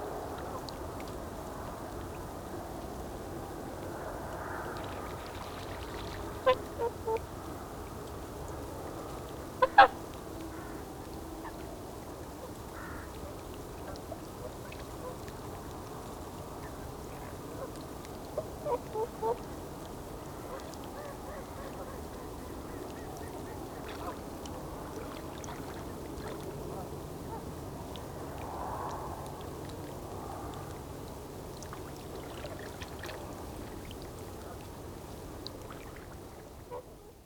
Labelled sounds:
Whooper Swan (Cygnus cygnus)
- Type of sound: call